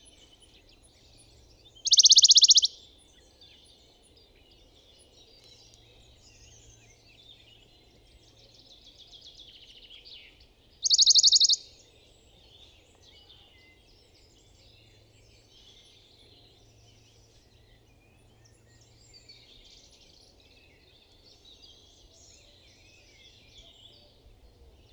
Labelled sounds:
Western Bonelli's Warbler (Phylloscopus bonelli)
- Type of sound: song